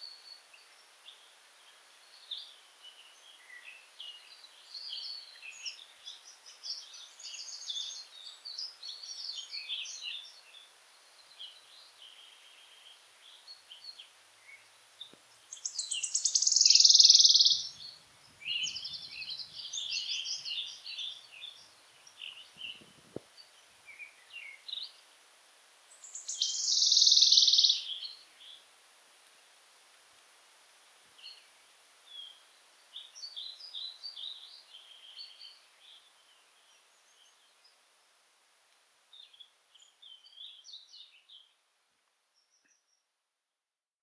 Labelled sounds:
Western Bonelli's Warbler (Phylloscopus bonelli)
- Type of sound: song